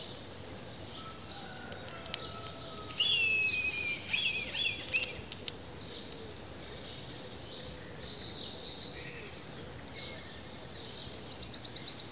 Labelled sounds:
Red Kite (Milvus milvus)
- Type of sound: call
- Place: Cuenca Alta del Manzanares (near Soto del Real), Madrid, Comunidad de Madrid, Spain
- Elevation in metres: 1000
- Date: 2020-05-13 8:32